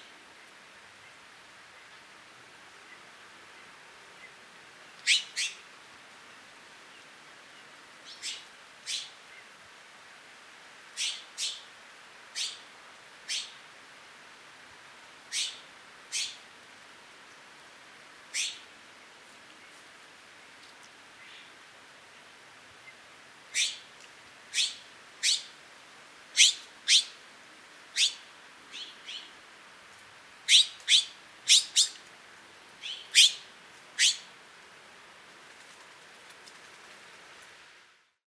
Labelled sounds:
Mexican Jay (Aphelocoma wollweberi)
- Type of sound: call